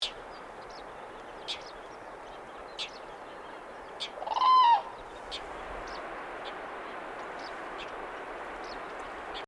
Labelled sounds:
Black-necked Crane (Grus nigricollis)
- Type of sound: song
- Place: Sangti Valley, Arunachal Pradesh, India
- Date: 2009-02-10
- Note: Single wintering bird feeding in paddies